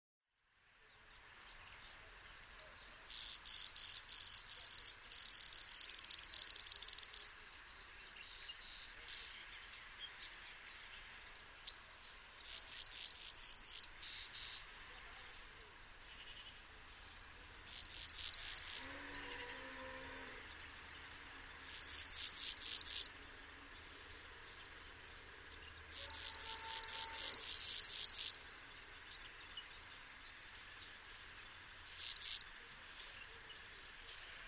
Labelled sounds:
Delicate Prinia (Prinia lepida)
- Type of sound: song
- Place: Bahla, Ad Dakhiliyah ‍Governorate, Oman
- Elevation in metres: 600
- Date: 2023-01-30 11:00